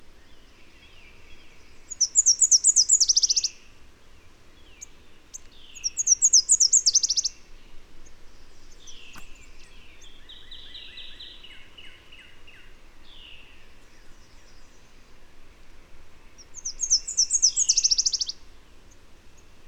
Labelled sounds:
Nashville Warbler (Leiothlypis ruficapilla)
- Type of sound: song
- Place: Tanglewood Lane, Cincinnati, Ohio, United States
- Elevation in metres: 160
- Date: 2008-05-04 10:00